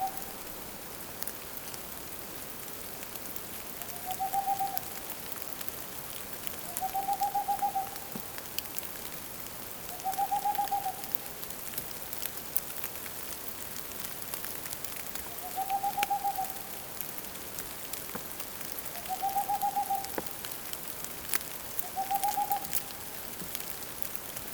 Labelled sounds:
Boreal Owl (Aegolius funereus)
- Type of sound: song